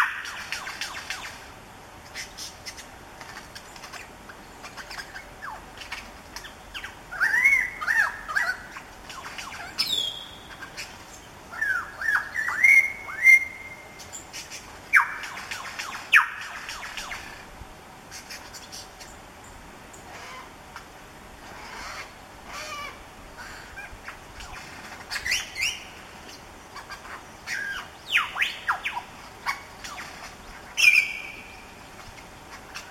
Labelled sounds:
Superb Lyrebird (Menura novaehollandiae)
- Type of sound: song